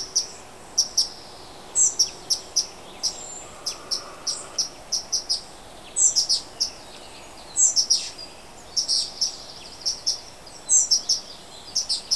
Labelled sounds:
Spotted Flycatcher (Muscicapa striata)
- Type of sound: alarm call